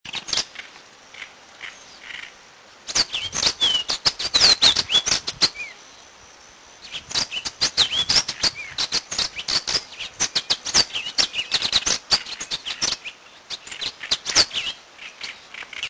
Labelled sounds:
White-collared Oliveback (Nesocharis ansorgei)
- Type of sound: song
- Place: Eastern Province, Rwanda
- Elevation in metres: 1343
- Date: 2010-03-10 13:00
- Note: Very rarely heard singing, the song is not documented in field guides (haven't checked Birds of Africa). This individual was a party of 3 and was seen singing while the recording was made